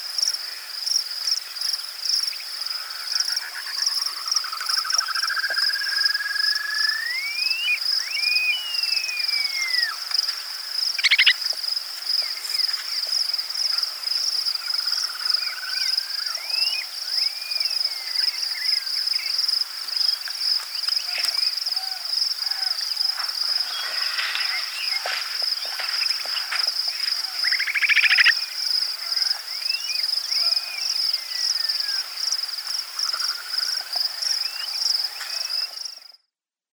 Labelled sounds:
Upland Sandpiper (Bartramia longicauda)